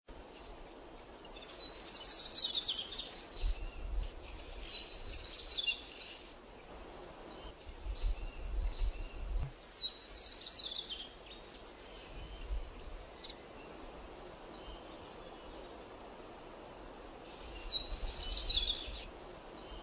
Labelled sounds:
Double-collared Seedeater (Sporophila caerulescens)
- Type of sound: song
- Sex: male
- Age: adult
- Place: Estancia La Candelaria, Lobos, Buenos Aires, Argentina
- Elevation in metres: 30
- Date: 1978-03-02 08:30
- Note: Songs of a nesting male seedeater. The nest was built in a thistle and had nestlings. This species was the only seedeater I saw at La Candelaria. They arrived in early November and departed in early March